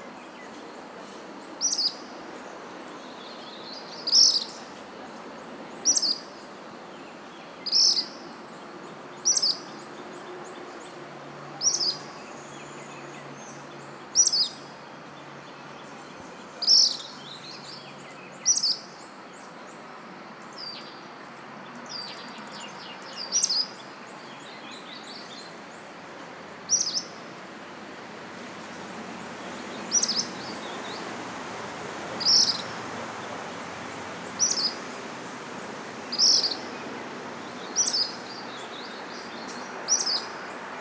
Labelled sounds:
Black Phoebe (Sayornis nigricans)